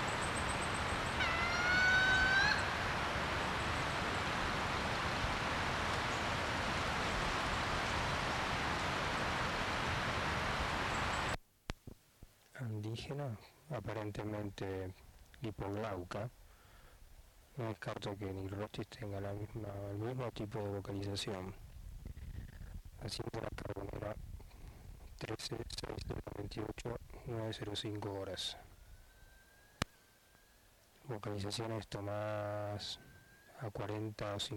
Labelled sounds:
Grey-breasted Mountain Toucan (Andigena hypoglauca)
- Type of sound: song